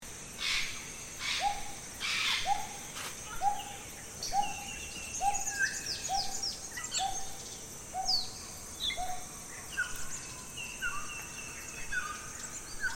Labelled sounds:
Yellow-billed Barbet (Trachyphonus purpuratus)
- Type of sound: song
- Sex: male
- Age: adult
- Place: Lobeke National Park, Petite savanna, Cameroon
- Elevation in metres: 420
- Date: 2019-03-14 08:30
- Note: Male heard on forest edge near the platform, but probably singing from forest interior at canopy. Recording distance was for me 15 meters